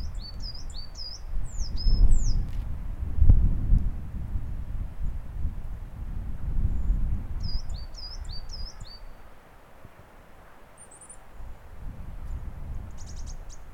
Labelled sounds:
Coal Tit (Periparus ater)